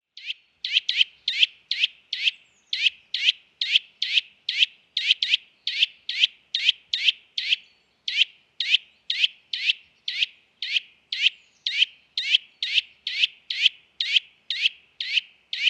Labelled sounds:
Eurasian Nuthatch (Sitta europaea)
- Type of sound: call
- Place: Bådahällan, Umeå Municipality, Västerbotten County, Sweden
- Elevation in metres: 0
- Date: 2023-03-19 08:00